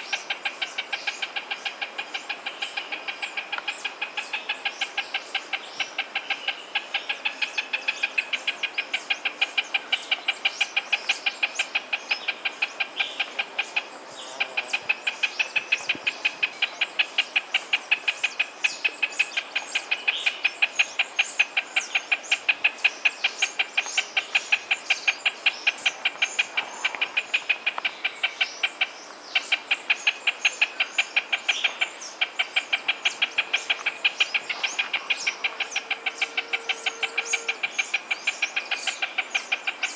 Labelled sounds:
Pinto's Spinetail (Synallaxis infuscata)
- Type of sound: aggressive call